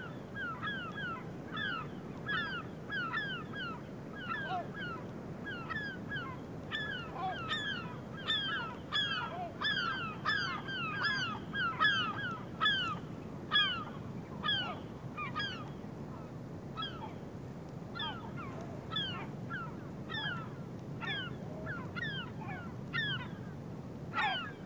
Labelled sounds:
European Herring Gull (Larus argentatus)
- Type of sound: flight call